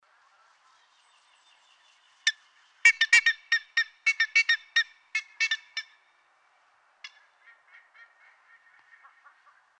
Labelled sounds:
Black-faced Ibis (Theristicus melanopis)
- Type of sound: call
- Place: PN Puyehue-Aguas Calientes, X Región, Chile
- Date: 2018-12-02 19:00
- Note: call in flight